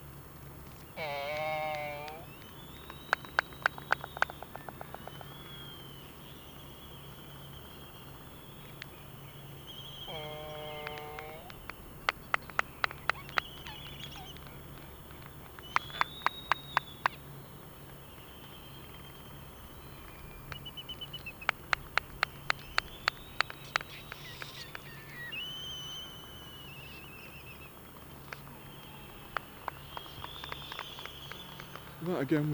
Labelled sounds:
Laysan Albatross (Phoebastria immutabilis)